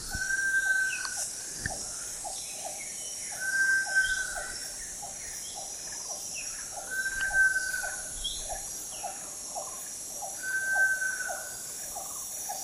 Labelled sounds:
Giant Pitta (Hydrornis caeruleus)
- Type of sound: song
- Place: Danum Valley Field Centre, Danum Valley, Sabah, Borneo, Malaysia
- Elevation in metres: 160
- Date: 2015-08-19 12:00